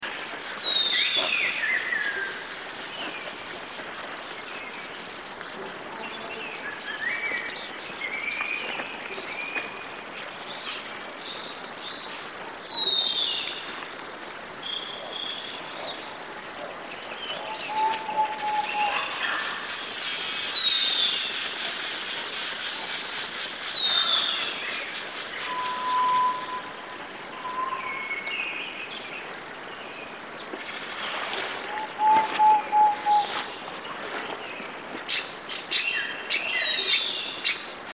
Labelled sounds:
Black-faced Hawk (Leucopternis melanops)
- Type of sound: call
- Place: Gareno Lodge, 80km east of Tena, Napo, Ecuador
- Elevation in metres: 400
- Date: 2010-02-06 8:00